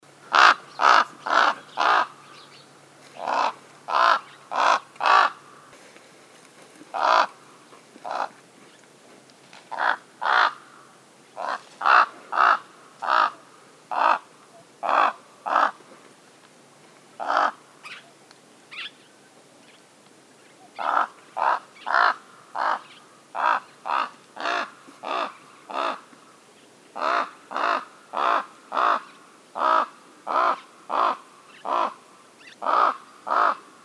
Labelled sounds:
Northern Raven (Corvus corax)
- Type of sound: call
- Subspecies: subcorax
- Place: Jamra, Desert National Park, nr Jaisalmer, Rajasthan, India
- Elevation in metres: 200
- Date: 2014-01-15 08:13
- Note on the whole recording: Two adults near a nest, same birds as on XC166335. This is the very distinctive taxon subcorax, usually now known as "Punjab Raven"